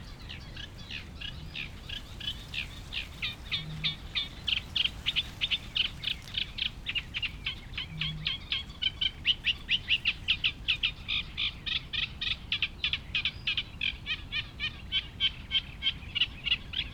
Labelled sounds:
Eurasian Reed Warbler (Acrocephalus scirpaceus)
- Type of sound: song